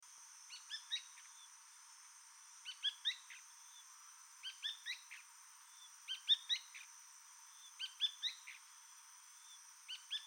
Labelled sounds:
Rufous-breasted Spinetail (Synallaxis erythrothorax)
- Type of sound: song
- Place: La Esmeralda, Santa María Chimalapa, Oaxaca, Mexico
- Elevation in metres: 120
- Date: 2021-12-19 09:00